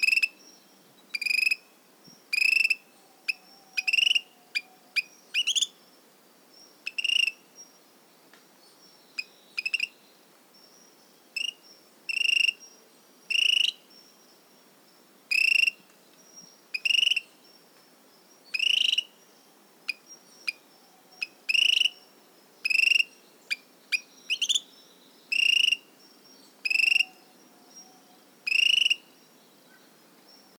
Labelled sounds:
Eared Pygmy Tyrant (Myiornis auricularis)
- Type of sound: call